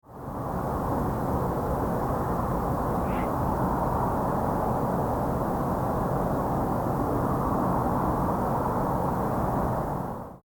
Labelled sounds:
Grey Heron (Ardea cinerea)
- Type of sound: nocturnal flight call
- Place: Pihlajamäki, Helsinki, Uusimaa, Finland
- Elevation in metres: 40
- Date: 2020-04-07 00:13